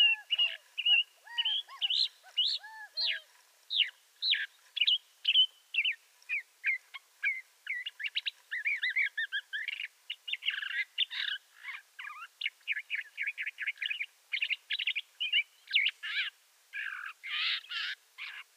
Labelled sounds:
Northern Mockingbird (Mimus polyglottos)
- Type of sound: song